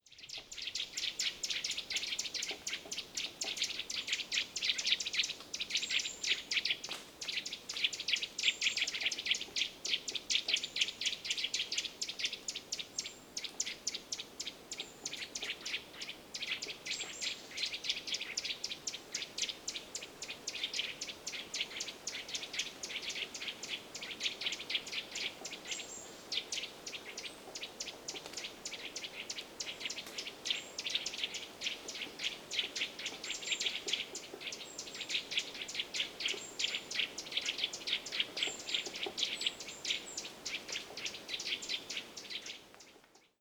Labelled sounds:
Eurasian Nuthatch (Sitta europaea)
- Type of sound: call
- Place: Gmina Wyry (near Wyry), Powiat mikołowski, Śląskie, Poland
- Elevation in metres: 260
- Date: 2020-09-05 10:32